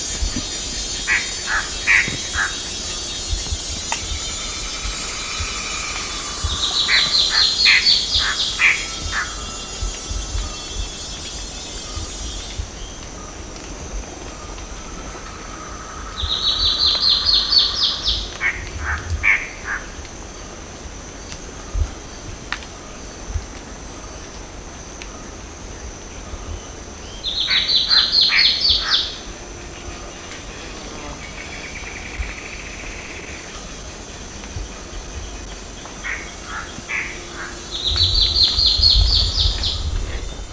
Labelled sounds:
Grey Antbird (Cercomacra cinerascens)
- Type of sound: call
- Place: Noel Kempff Mercado National Park, Los Fierros, Bolivia
- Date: 2002-10-27 07:15
- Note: Perch height 30 m. Distance to mike: 20 m. series of double-note songs. Habitat: Evergreen lowland forest, Terra firme forest. Ref: NKM01A390